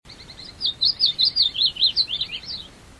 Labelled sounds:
Southern Yellowthroat (Geothlypis velata)
- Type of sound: song
- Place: Banhado do Maçarico region, Rio Grande, Rio Grande do Sul, Brazil
- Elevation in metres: 3
- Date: 2011-10-11 07:00
- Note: After playback; in sawgrass - bullrush marsh